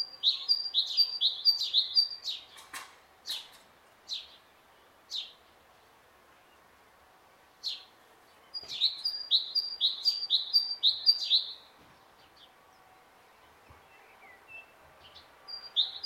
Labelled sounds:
Great Tit (Parus major)
- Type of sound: song